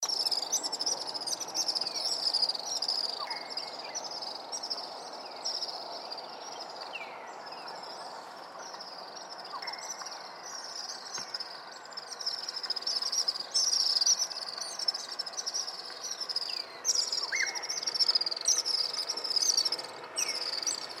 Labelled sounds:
Little Swift (Apus affinis)
- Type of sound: flight call
- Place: Grahamstown, Western District, Eastern Cape, South Africa
- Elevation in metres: 600
- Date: 2019-04-03 12:30
- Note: A flock of Little Swifts seen flying overhead and calling above a valley in autumn